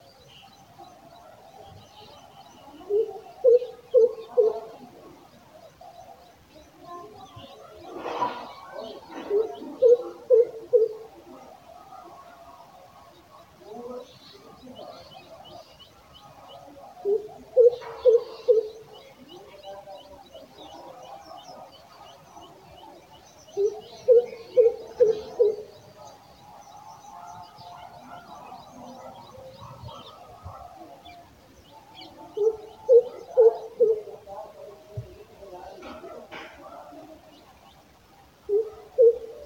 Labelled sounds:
Greater Coucal (Centropus sinensis)
- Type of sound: song
- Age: adult
- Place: Koshta, Rewa, Madhya Pradesh, India
- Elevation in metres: 320
- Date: 2021-03-19 08:30